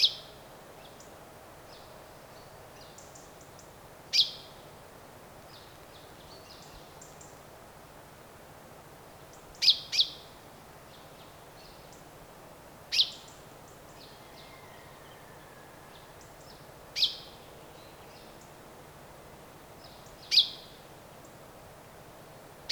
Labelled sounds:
Common Chaffinch (Fringilla coelebs)